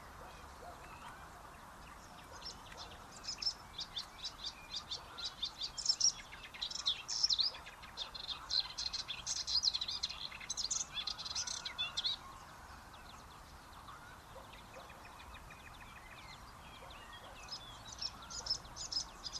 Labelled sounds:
Melodious Warbler (Hippolais polyglotta)
- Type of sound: song